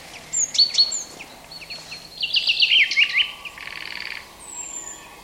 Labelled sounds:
Common Chaffinch (Fringilla coelebs)
- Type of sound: song
- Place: Undal, Åkersberga, Stockholms län, Sweden
- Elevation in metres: 70
- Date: 2017-03-27 06:24
- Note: What is the odd typing machine rattling noise? Is it at all a bird? Seems to be an unusual sound type, compare XC95407 and XC310595. Search words: atypical, untypical, uncommon, aberrant